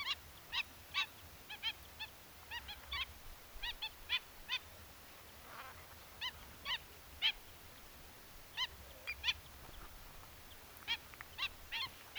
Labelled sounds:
Black-winged Stilt (Himantopus himantopus)
- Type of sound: call